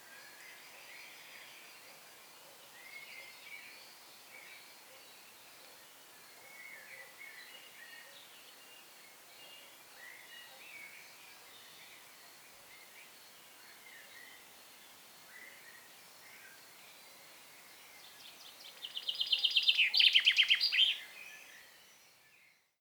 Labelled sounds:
Common Chaffinch (Fringilla coelebs)
- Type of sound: song